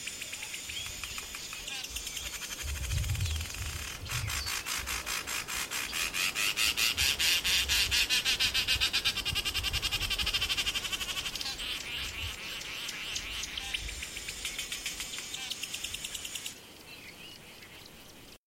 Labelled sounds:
Cape Weaver (Ploceus capensis)
- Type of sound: call